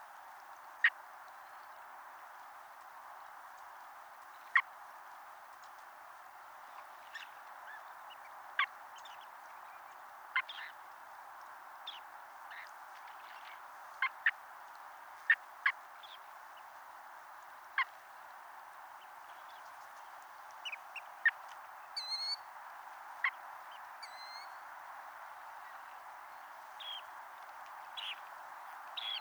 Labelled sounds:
Red Knot (Calidris canutus)
- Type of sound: call